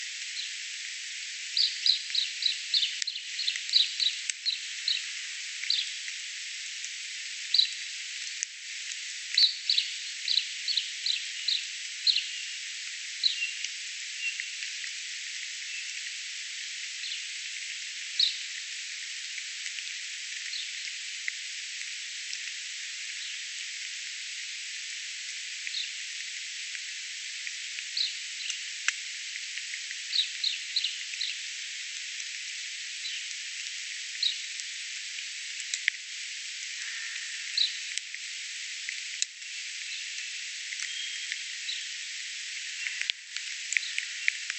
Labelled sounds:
House Sparrow (Passer domesticus)
- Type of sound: call
- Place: Augsburg, Haunstetten-Ost, Siebentischwald, Germany
- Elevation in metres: 500
- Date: 2016-01-01 08:30
- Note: in mixed forest -- sound was trapped - this was recorded 300 m inside the rim of forest